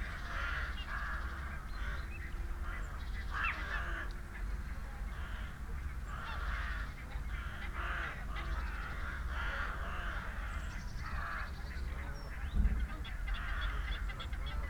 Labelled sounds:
Rook (Corvus frugilegus)